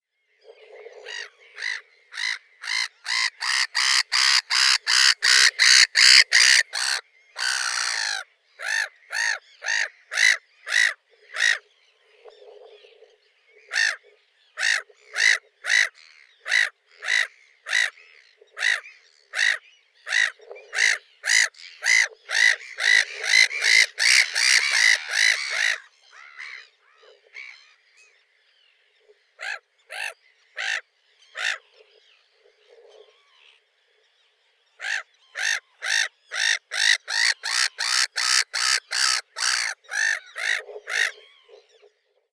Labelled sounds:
Black-headed Gull (Chroicocephalus ridibundus)
- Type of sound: call
- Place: Neufelder Koog, Dithmarschen, Schleswig-Holstein, Germany
- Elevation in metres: 0
- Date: 2013-07-18 07:32
- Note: Golo Peters made for me this recording in the last remaining Gull-billed Tern breeding colony in central Europe; I cut and edited the recording. In undiked marsh meadows near the wadden sea/ Elbe estuary. Sound trapped